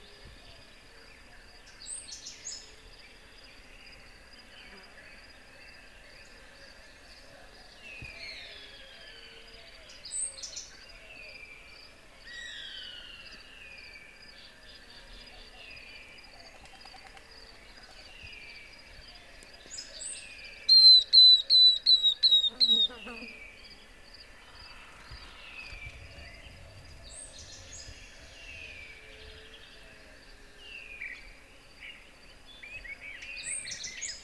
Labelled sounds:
Northern Beardless Tyrannulet (Camptostoma imberbe)
- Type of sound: song